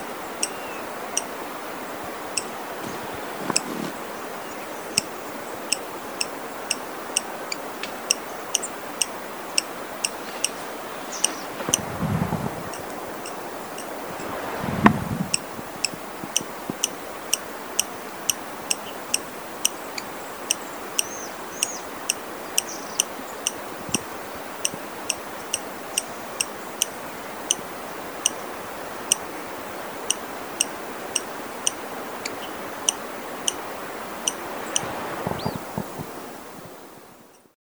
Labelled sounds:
Purple-throated Sunangel (Heliangelus viola)
- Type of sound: call